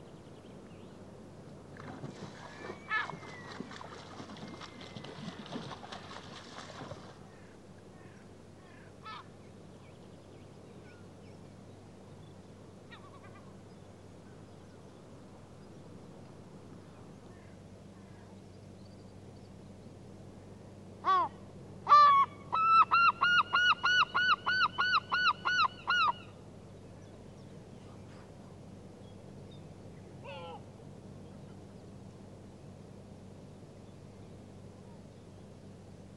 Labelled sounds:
European Herring Gull (Larus argentatus)
- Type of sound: flight call